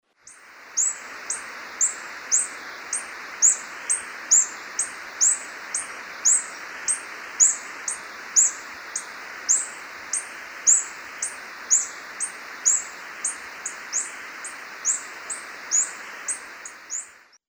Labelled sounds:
Tawny-bellied Hermit (Phaethornis syrmatophorus)
- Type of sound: song
- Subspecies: columbianus
- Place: Napo: 'Cabañas San Isidro', 1-2 km SW Cosanga, Ecuador
- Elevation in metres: 2050
- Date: 1998-09-03